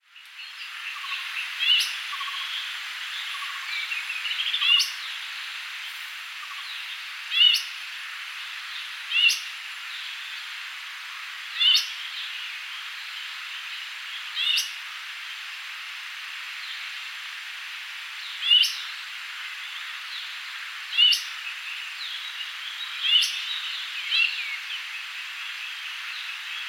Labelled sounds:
Olive Bulbul (Iole viridescens)
- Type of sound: song
- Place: Mae Moei National Park, Tak Province, Thailand
- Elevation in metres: 800
- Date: 2015-06-24 17:00